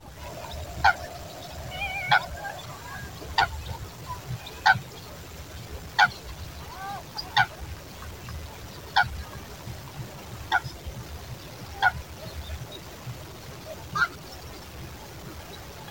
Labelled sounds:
Eurasian Coot (Fulica atra)
- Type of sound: call
- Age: adult, juvenile
- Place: Chennai, Kanchipuram, Tamil Nadu, India
- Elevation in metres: 10
- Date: 2010-04-04 09:00